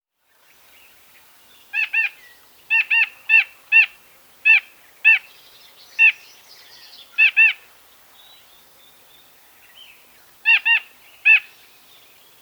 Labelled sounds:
White-breasted Nuthatch (Sitta carolinensis)
- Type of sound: call
- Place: Nate Harrison Grade, Palomar Mnt, San Diego County, California, United States
- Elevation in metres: 750
- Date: 2023-06-16 07:29